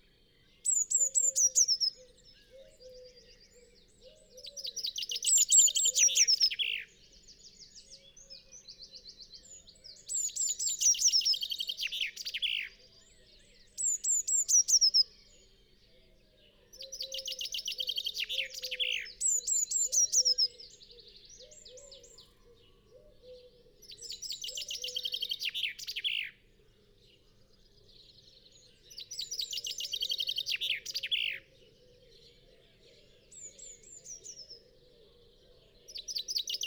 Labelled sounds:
Eurasian Blue Tit (Cyanistes caeruleus)
- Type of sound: song